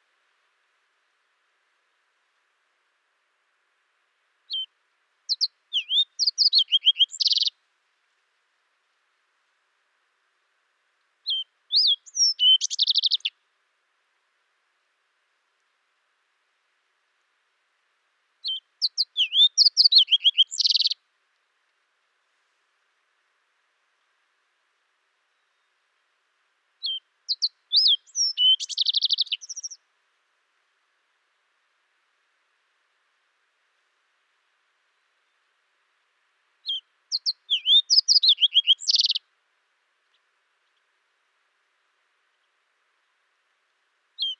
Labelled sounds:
Slate-colored Fox Sparrow (Passerella schistacea)
- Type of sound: song